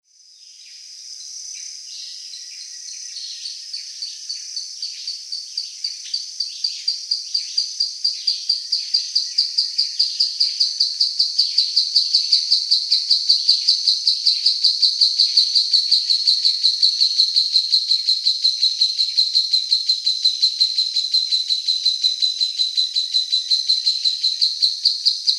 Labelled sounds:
Plain-winged Woodcreeper (Dendrocincla turdina)
- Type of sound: song
- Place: Ocampos, San Rafael, Itapua, Paraguay
- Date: 2001-10-16